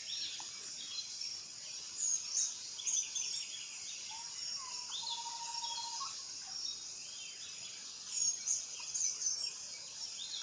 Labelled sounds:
Rufous-and-white Wren (Thryophilus rufalbus)
- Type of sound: song